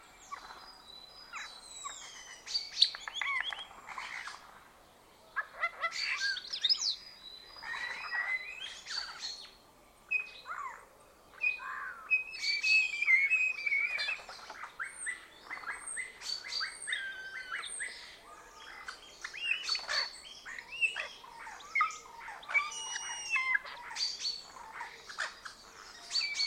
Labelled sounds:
Common Starling (Sturnus vulgaris)
- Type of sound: song